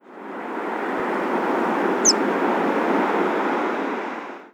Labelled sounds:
Buff-bellied Pipit (Anthus rubescens)
- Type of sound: call
- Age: adult
- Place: Cayucos, San Luis Obispo County, California, United States
- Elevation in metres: 0
- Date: 2020-10-28 16:18
- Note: Several birds (4) feeding in the wrack of the sandy beach. 69 deg F, clear skies. Calls given in flight. Also known as American Pipit. (Sennheiser ME62 omni mic, 24 inch Roché parabola, Marantz PMD 661)